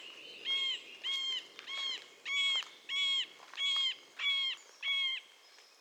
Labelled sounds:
Middle Spotted Woodpecker (Dendrocoptes medius)
- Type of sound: song, nasal song, probable female
- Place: Saint-Pierre, Jura, Bourgogne-Franche-Comté, France
- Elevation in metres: 900
- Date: 2021-04-01 19:00